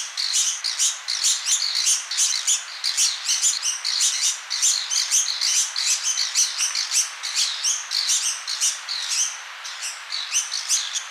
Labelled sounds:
Crested Ant Tanager (Habia cristata)
- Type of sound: song